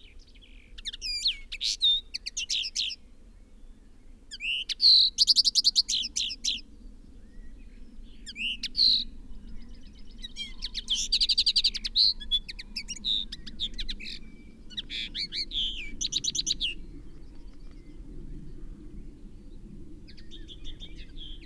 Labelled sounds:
Common Linnet (Linaria cannabina)
- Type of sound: call